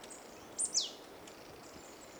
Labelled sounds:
Marsh Tit (Poecile palustris)
- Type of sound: call
- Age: adult
- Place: Gmina Góra (near Radosław), Góra County, Lower Silesian Voivodeship, Poland
- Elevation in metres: 90
- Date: 2023-01-22 10:36
- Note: Edge of coniferous forest adjacent to meadows. Bird foraging on pine. No edit